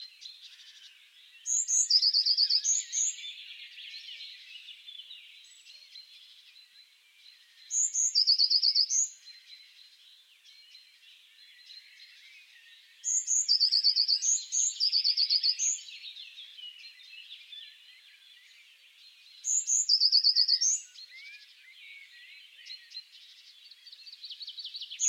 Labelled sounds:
Eurasian Blue Tit (Cyanistes caeruleus)
- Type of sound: call, song
- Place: Italy Verona, Province of Verona, Veneto, Italy
- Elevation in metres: 180
- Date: 2013-05-05 07:00